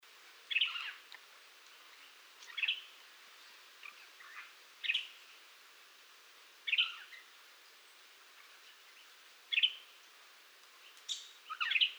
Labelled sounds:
Flame-colored Tanager (Piranga bidentata)
- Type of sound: call
- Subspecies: bidentata
- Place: REMM-- El Chalate Grande, Sonora, MX, Mexico
- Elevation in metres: 600
- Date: 2016-03-23 10:26
- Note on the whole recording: calls of wintering bird; not seen; Arroyo Palmarito